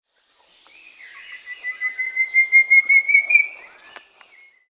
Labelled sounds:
Speckle-breasted Antpitta (Cryptopezus nattereri)
- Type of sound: canto
- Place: Proximidades da Pousada Oikos, Brazil
- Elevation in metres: 1075
- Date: 2019-11-07 17:20